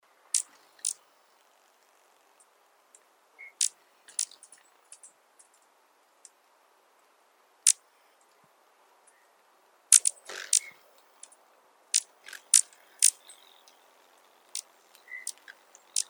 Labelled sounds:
Purple-backed Thornbill (Ramphomicron microrhynchum)
- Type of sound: call
- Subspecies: microrhynchum
- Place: RNA El Colibrí del Sol, Colombia
- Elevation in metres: 3500
- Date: 2013-03-22